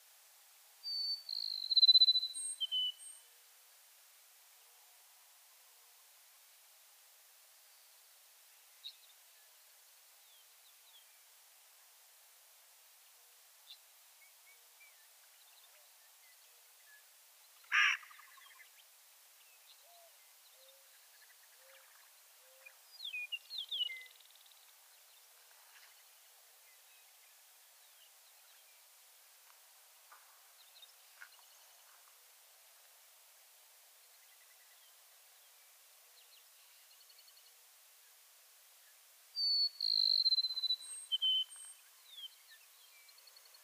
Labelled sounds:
Cassin's Sparrow (Peucaea cassinii)
- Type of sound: song